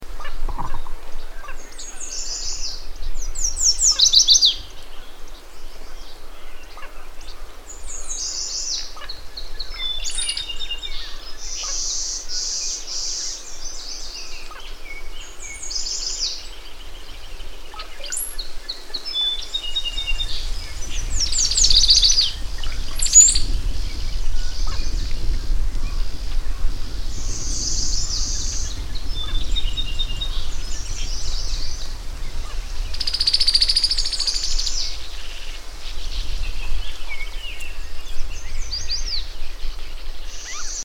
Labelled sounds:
Brown-headed Cowbird (Molothrus ater)
- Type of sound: call, song
- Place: 3 km south of Fishing Lake, SK, Canada
- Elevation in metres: 3
- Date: 2013-06-07 10:53